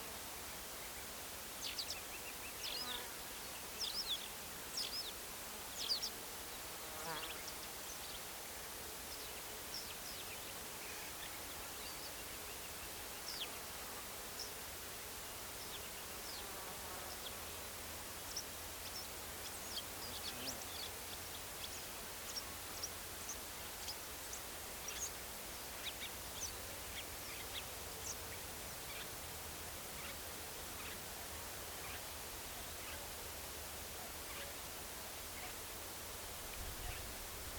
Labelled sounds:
Red-tailed Shrike (Lanius phoenicuroides)
- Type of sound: song